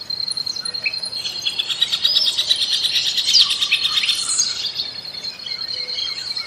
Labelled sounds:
Little Woodpecker (Veniliornis passerinus)
- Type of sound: song
- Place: Reserva do Setor Sítio de Recreio Caraíbas-Goiânia, Goiás, Brazil
- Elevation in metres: 750
- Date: 2022-02-25 6:36